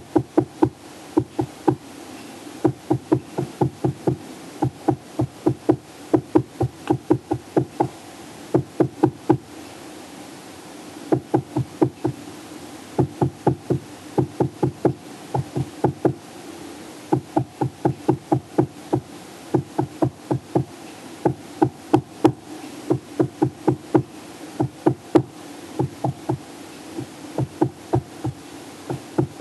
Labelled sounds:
Black Woodpecker (Dryocopus martius)
- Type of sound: drumming